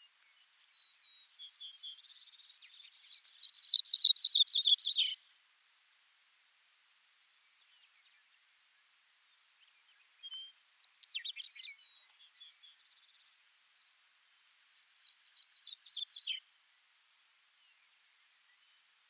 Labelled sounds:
Sprague's Pipit (Anthus spragueii)
- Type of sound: flight song